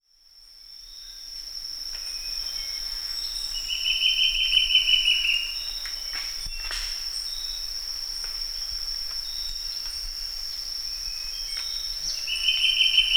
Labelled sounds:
Western Fire-eye (Pyriglena maura)
- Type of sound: song
- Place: Wild Sumaco Lodge, Cantón Archidona, Napo, Ecuador
- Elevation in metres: 1500
- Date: 2024-03-05 17:34